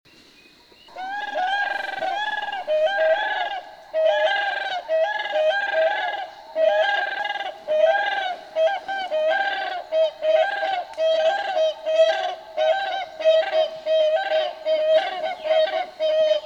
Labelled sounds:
Giant Ibis (Pseudibis gigantea)
- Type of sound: call
- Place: Prey Veng, Preah Vihear, Cambodia
- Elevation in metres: 90
- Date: 2012-12-26 06:00